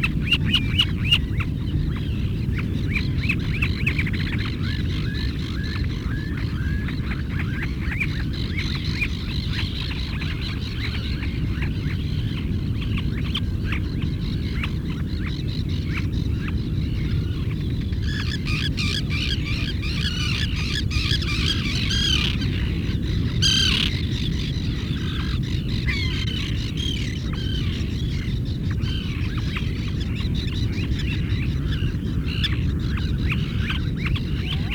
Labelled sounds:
Semipalmated Plover (Charadrius semipalmatus)
- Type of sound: call